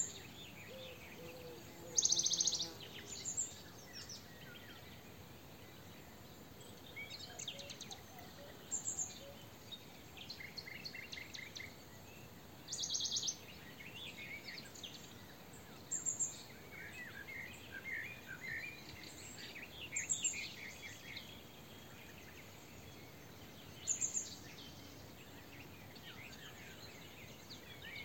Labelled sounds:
Western Bonelli's Warbler (Phylloscopus bonelli)